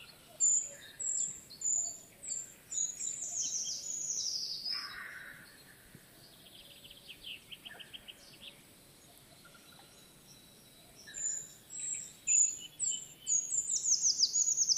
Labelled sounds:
Eurasian Treecreeper (Certhia familiaris)
- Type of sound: song